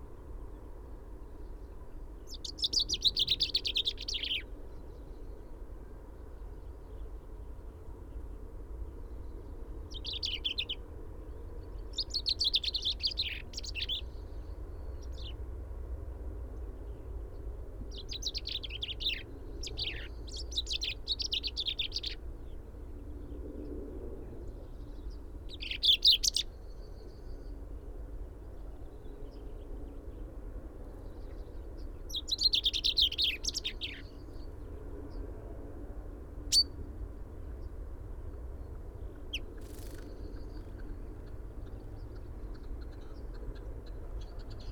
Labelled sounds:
Common Chaffinch (Fringilla coelebs)
- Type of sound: song